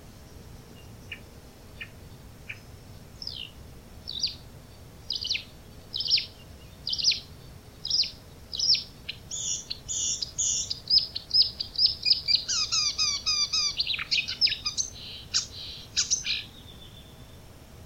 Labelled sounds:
Marsh Warbler (Acrocephalus palustris)
- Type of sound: song